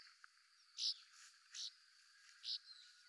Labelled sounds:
Northern Rough-winged Swallow (Stelgidopteryx serripennis)
- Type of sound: flight call
- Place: Oaxaca, San Augustin Etla, terreno de Golf, Mexico
- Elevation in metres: 1700
- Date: 2020-06-04 19:00
- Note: wilsdtronics mono amplified Tascam Dr05 Raven 1.5.0 and audacity